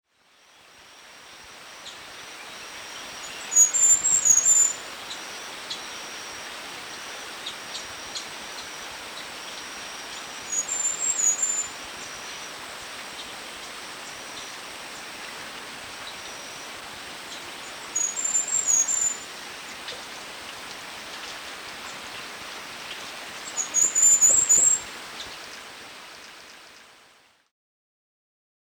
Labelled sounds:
Sunda Warbler (Phylloscopus grammiceps)
- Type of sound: song
- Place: Cibodas, Java, Indonesia